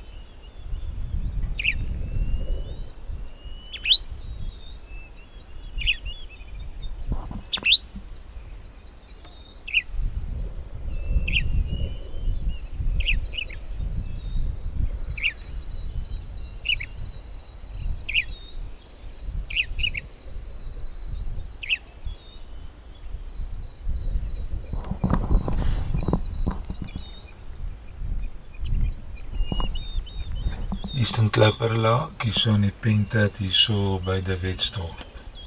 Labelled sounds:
Eastern Clapper Lark (Mirafra fasciolata)
- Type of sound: call